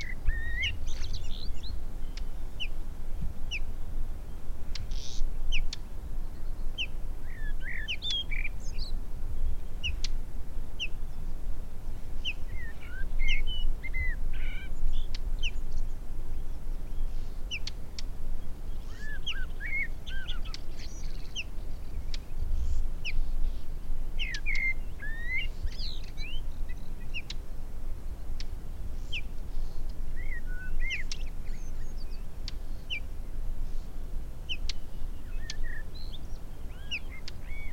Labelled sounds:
Whinchat (Saxicola rubetra)
- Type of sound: alarm call